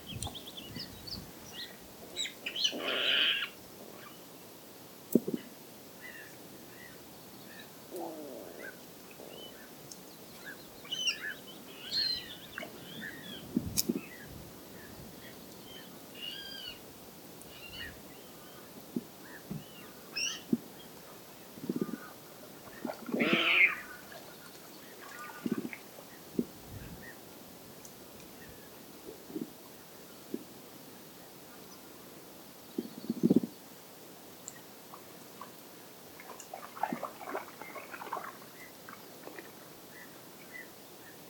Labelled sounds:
Water Rail (Rallus aquaticus)
- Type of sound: call